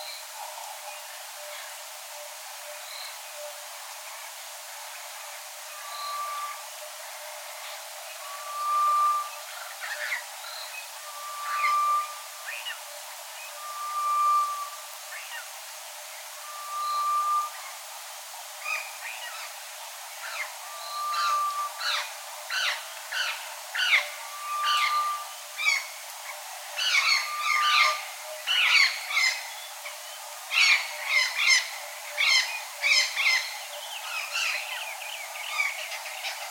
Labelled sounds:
Grey-headed Bushshrike (Malaconotus blanchoti)
- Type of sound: call